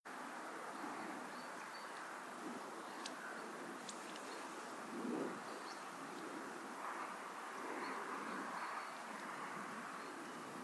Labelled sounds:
Hawfinch (Coccothraustes coccothraustes)
- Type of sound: flight call
- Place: Kortrijk, West Flanders, Flanders, Belgium
- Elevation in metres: 50
- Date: 2019-10-19 08:19
- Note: in the almost dark, one call, cannot place it. Any suggestion welcome, thanks!